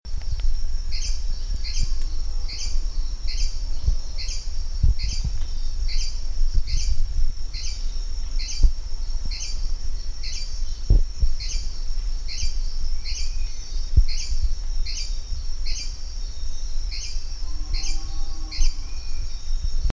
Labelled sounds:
White-whiskered Hermit (Phaethornis yaruqui)
- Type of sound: song
- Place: Finca Cuatro Rios, San Miguel de Los Bancos, Pichincha, Ecuador
- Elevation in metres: 700
- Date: 2003-11-03 8:00